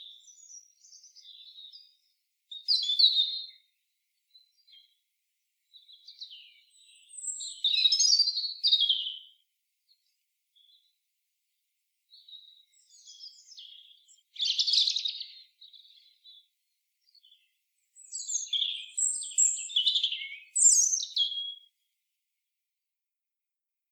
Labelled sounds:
European Robin (Erithacus rubecula)
- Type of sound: song